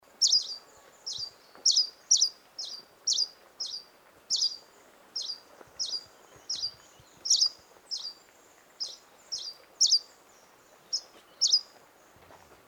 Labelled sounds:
Hume's Leaf Warbler (Phylloscopus humei)
- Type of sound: call
- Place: South of Zhongdian, China
- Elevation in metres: 3400
- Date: 2008-06-06 16:20
- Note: Behavior agitated, perhaps near a nest. Location is not precise but I believe it is accurate within about 30km